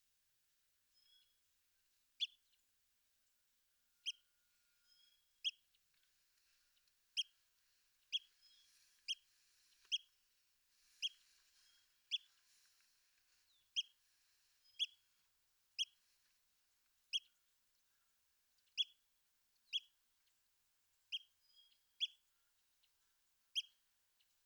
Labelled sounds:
Hammond's Flycatcher (Empidonax hammondii)
- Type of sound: call